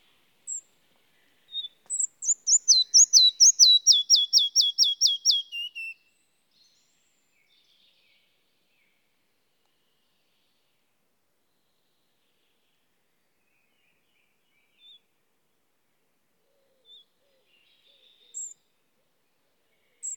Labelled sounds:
Red-breasted Flycatcher (Ficedula parva)
- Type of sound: song
- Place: Frösåker, Västerås, Sweden
- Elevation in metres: 30
- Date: 2016-06-06 04:27
- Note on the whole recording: Song in the thick forest. Almost the same place as XC317772; maybe the same bird. Neighbour of XC322211